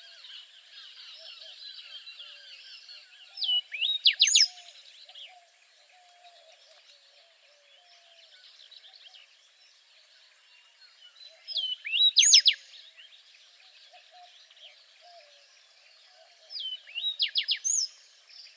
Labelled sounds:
Happy Wren (Pheugopedius felix)
- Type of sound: song